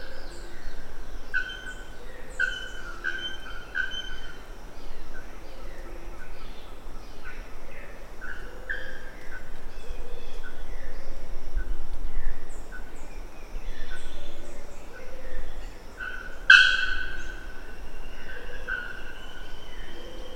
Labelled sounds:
Bare-throated Bellbird (Procnias nudicollis)
- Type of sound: song